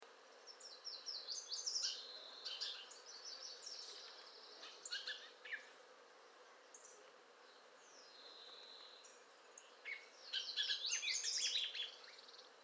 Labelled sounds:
Bullock's Oriole (Icterus bullockii)
- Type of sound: call, song, song of one-year-old
- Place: San Bernardino National Wildlife Refuge, Cochise County, Arizona, United States
- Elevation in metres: 1100
- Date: 2020-04-29 10:15